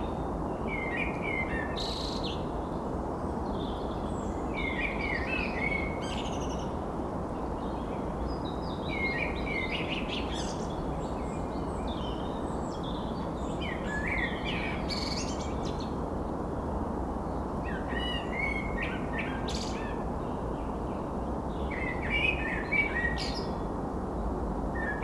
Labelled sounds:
Common Blackbird (Turdus merula)
- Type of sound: song